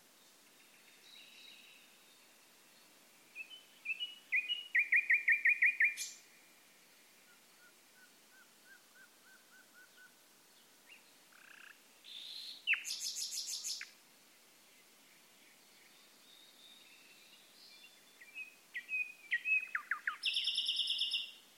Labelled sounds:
Common Nightingale (Luscinia megarhynchos)
- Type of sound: song